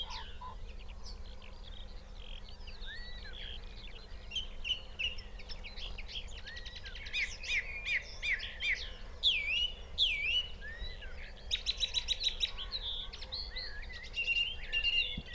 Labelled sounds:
Song Thrush (Turdus philomelos)
- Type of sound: song
- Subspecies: clarkei
- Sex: male
- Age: adult
- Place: Ryedale District, (near Helperthorpe), North Yorkshire, England, United Kingdom
- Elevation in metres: 80
- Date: 2020-04-04 06:30
- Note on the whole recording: Song thrush song soundscape ... xlr mics in a SASS on a tripod to a Zoom H5 ... not filtered .. . background noise ... taken from extended recording